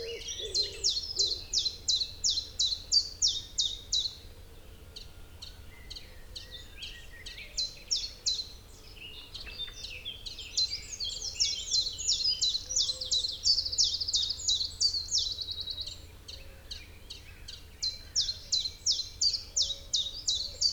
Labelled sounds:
Common Chiffchaff (Phylloscopus collybita)
- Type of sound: song